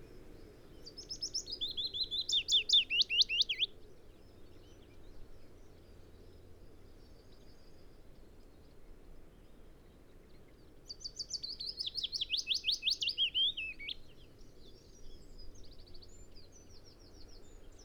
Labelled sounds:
Willow Warbler (Phylloscopus trochilus)
- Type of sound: song